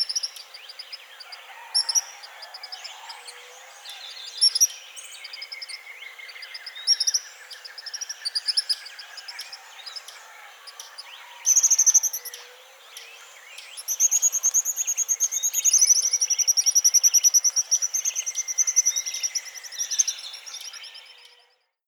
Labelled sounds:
Tropical Kingbird (Tyrannus melancholicus)
- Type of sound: call